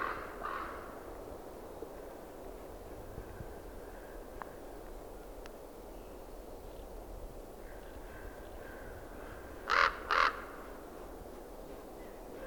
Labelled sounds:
Northern Raven (Corvus corax)
- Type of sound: call